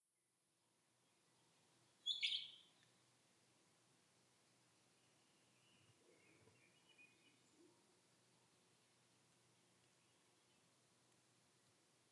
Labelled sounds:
Pine Grosbeak (Pinicola enucleator)
- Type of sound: call, song
- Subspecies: leucura
- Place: Yukon, Unorganized (near Mayo), Yukon, Yukon Territory, Canada
- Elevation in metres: 500
- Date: 2018-06-12 5:00
- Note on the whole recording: Singing after 0:38